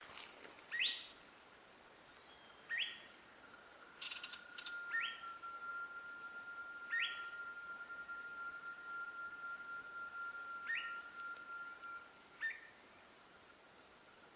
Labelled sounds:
Blue-backed Manakin (Chiroxiphia pareola)
- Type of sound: call, song
- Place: Tianguá, Tianguá, Ceará, Brazil
- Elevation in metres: 800
- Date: 2015-12-06 11:20